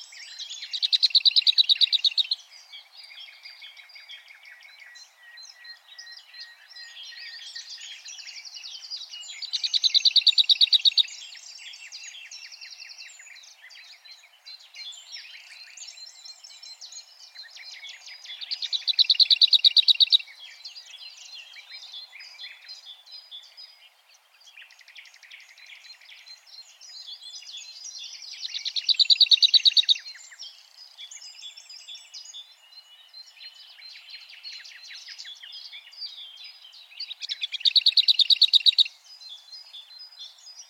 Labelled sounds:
Lesser Whitethroat (Curruca curruca)
- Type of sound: song